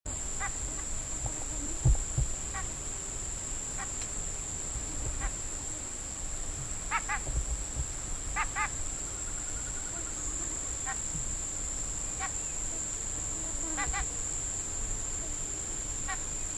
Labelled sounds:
Campina Thrush (Turdus arthuri)
- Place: PNN Chiribiquete, cuñaré, Colombia
- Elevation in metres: 350
- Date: 2000-01-11